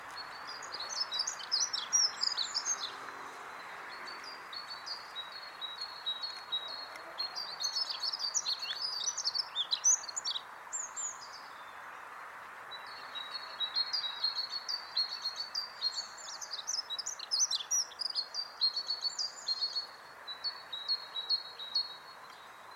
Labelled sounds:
Great Tit (Parus major)
- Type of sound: song
- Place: Brederolaan, Eindhoven, Noord-Brabant, Netherlands
- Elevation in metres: 20
- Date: 2019-05-19 19:04